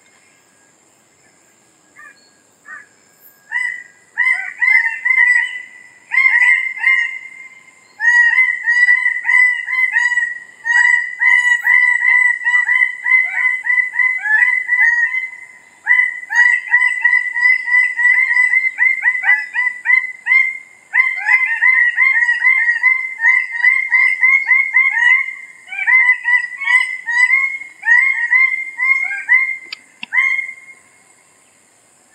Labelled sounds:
Red Bird-of-paradise (Paradisaea rubra)